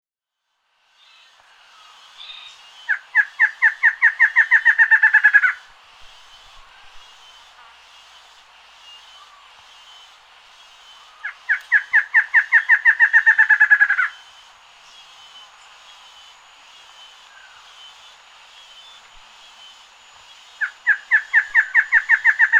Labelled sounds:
Bar-crested Antshrike (Thamnophilus multistriatus)
- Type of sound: song
- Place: Bolombolo, Antioquia, Colombia
- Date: 2011-02-05 12:00